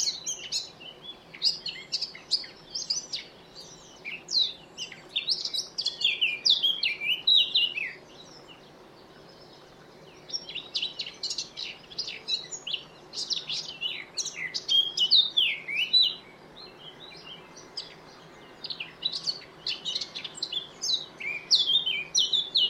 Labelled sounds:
Eurasian Blackcap (Sylvia atricapilla)
- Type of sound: song